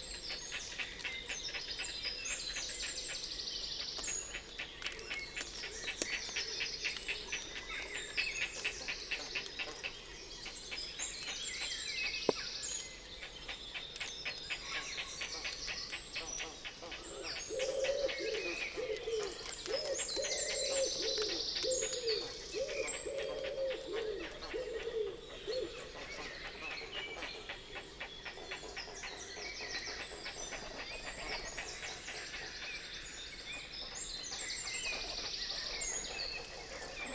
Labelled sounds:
Grey Heron (Ardea cinerea)